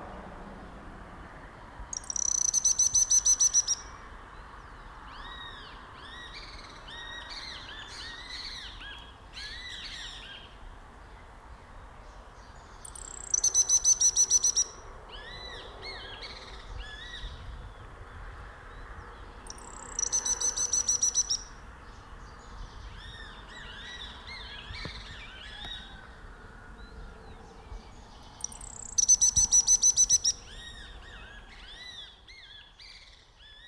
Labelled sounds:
Tufted Tit-Spinetail (Leptasthenura platensis)
- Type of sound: song